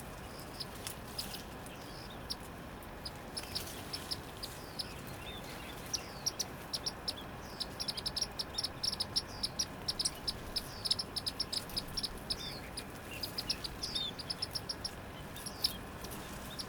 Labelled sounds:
Indian Silverbill (Euodice malabarica)
- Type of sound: call